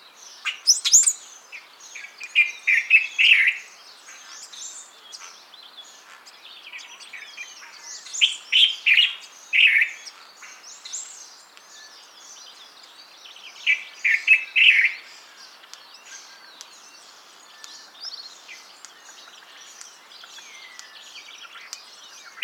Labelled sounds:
Cape Bulbul (Pycnonotus capensis)
- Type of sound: song